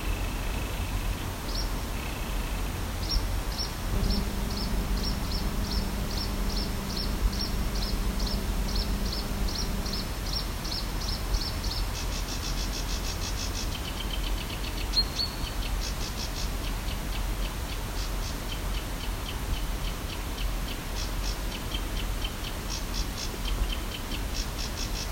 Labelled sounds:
Sedge Warbler (Acrocephalus schoenobaenus)
- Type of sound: song